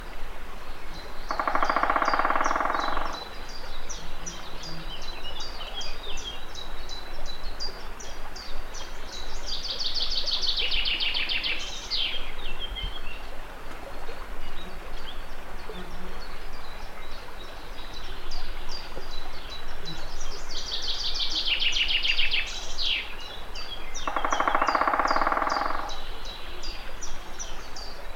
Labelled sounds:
White-backed Woodpecker (Dendrocopos leucotos)
- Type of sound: drumming
- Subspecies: leucotos
- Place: Gmina Komańcza (near Darow), sanocki, Województwo podkarpackie, Poland
- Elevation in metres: 420
- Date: 2018-05-29 17:30
- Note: over the stream, same as XC422053